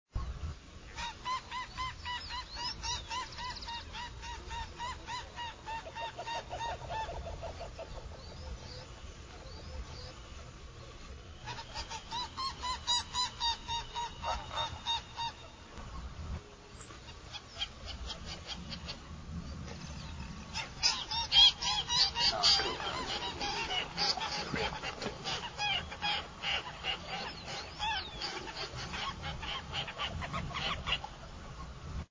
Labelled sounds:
Wattled Jacana (Jacana jacana)
- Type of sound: call
- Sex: female, male
- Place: Lobos, Buenos Aires, Argentina
- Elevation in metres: 40
- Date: 1978-11-25 10:30
- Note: Calls of 3 jacanas, probably two territorial females and a male. In 1978 I started recording with an Uher open reel 4000 IC and an Electrovoice DL42 microphone